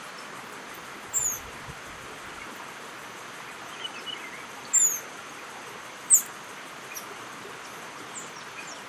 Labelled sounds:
Burnished-buff Tanager (Stilpnia cayana)
- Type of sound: call
- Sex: male
- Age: adult
- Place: Taquaral de Goiás, Taquaral de Goiás, Goiás, Brazil
- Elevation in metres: 750
- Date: 2022-01-27 12:04